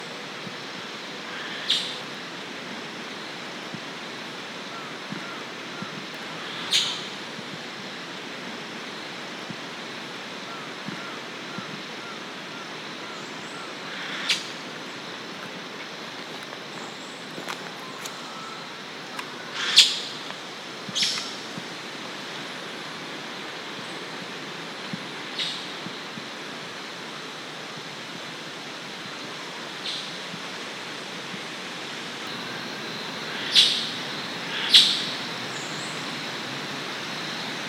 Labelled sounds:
Bar-bellied Woodpecker (Veniliornis nigriceps)
- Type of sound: call
- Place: Nueva Esperanza, Federico Roman, Pando Department, Bolivia
- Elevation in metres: 180
- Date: 2021-08-26 06:52
- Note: there were 3 birds making these calls